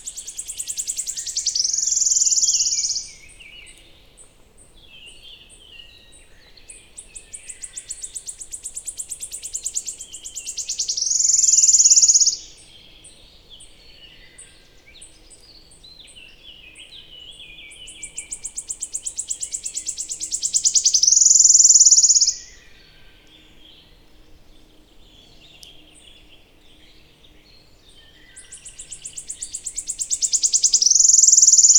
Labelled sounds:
Wood Warbler (Phylloscopus sibilatrix)
- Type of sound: song